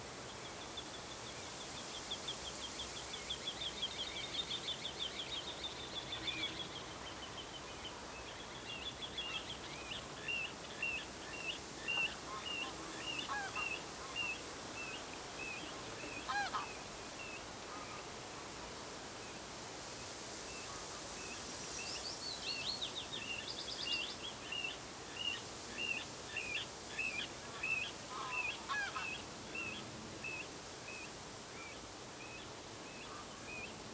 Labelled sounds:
Little Ringed Plover (Charadrius dubius)
- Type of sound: duet, song
- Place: Suedsee, Laupheim, Biberach, Tübingen, Baden-Württemberg, Germany
- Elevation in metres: 500
- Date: 2023-05-31 14:00